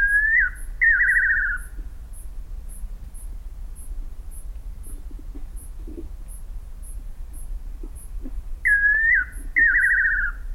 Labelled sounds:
Black-shouldered Nightjar (Caprimulgus nigriscapularis)
- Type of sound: song